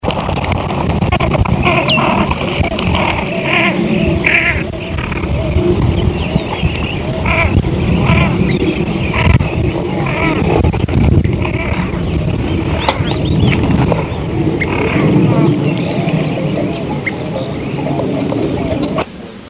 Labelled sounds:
Southern Pochard (Netta erythrophthalma)
- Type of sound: call
- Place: Curaçá, Bahia, Brazil
- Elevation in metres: 300
- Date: 1997-01-23
- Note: a flock of about 10 birds lifts off from a man made lake in the middle of the caatinga. Exact date to come soon